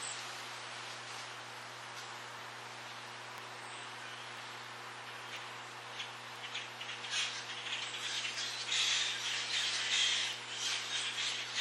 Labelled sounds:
Common Grackle (Quiscalus quiscula)